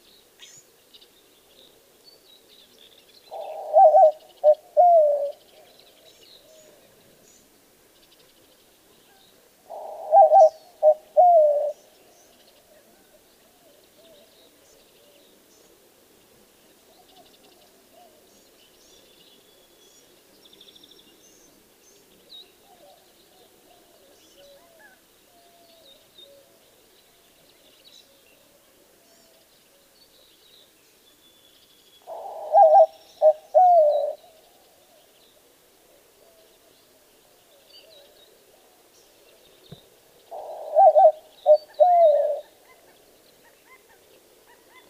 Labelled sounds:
White-winged Dove (Zenaida asiatica)
- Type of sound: song